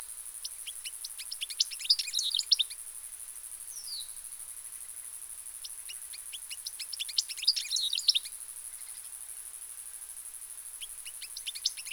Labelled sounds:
Scrub Euphonia (Euphonia affinis)
- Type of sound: song
- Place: San Francisco Ixhuatán, San Francisco Ixhuatán, Oaxaca, Mexico
- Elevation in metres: 10
- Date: 2013-08-04 16:30